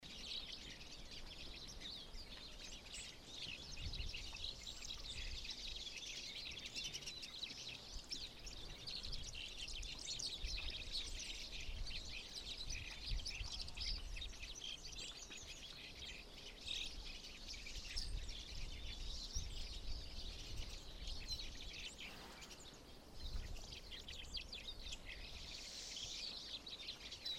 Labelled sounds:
Vesper Sparrow (Pooecetes gramineus)
- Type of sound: song, subsong, subdued chatter song or subsong
- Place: Portal, Arizona, United States
- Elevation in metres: 1400
- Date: 2011-03-10 12:31